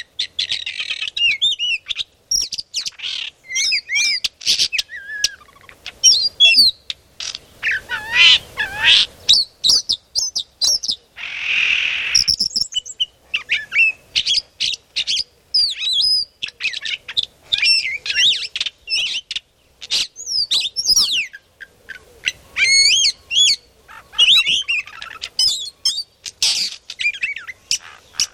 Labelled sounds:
Mocking Cliff Chat (Thamnolaea cinnamomeiventris)
- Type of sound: song